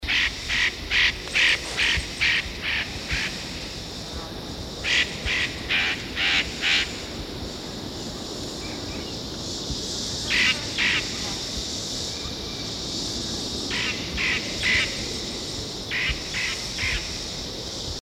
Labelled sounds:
Eclectus Parrot (Eclectus roratus)
- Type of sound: call
- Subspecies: solomonensis
- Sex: male
- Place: Ranongga, Western Province, Solomon Islands
- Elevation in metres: 100
- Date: 2006-12-13 15:20
- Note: Tape ref. A 615-621